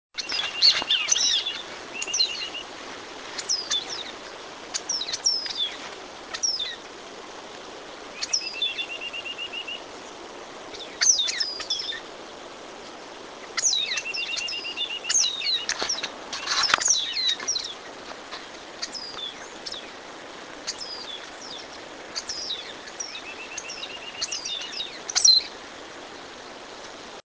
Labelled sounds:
Groove-billed Ani (Crotophaga sulcirostris)
- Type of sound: song
- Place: desierto de la Tatacoa_Huila, Colombia
- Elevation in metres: 400
- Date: 2011-05-12 08:00